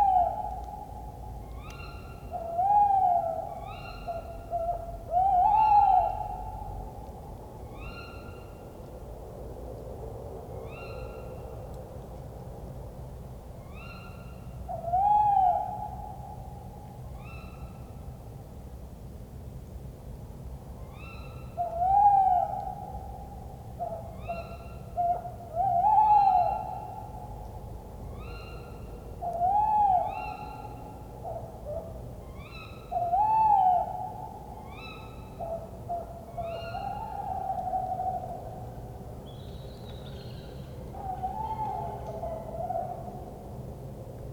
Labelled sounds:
Tawny Owl (Strix aluco)